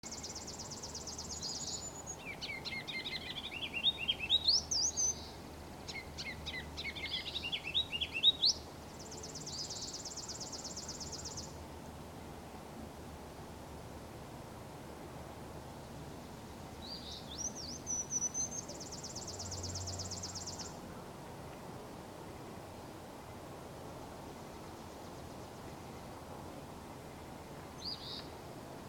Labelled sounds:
Ruby-crowned Kinglet (Corthylio calendula)
- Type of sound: song
- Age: adult
- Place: Salt Springs Rd, Syracuse, Onondaga County, New York, United States
- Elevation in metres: 190
- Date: 2020-04-25 09:00
- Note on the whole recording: Recurring individual that spends a great deal of time in the cedar tree in the yard. Sings while flitting about and foraging